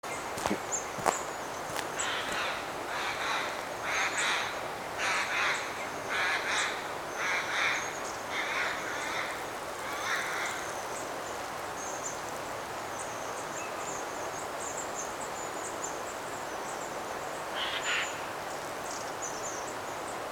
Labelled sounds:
Eurasian Jay (Garrulus glandarius)
- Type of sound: call, flight call
- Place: Zvenigovskiy rayon, Respublika Mariy El, Russian Federation
- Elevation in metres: 80
- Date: 2015-03-14 08:00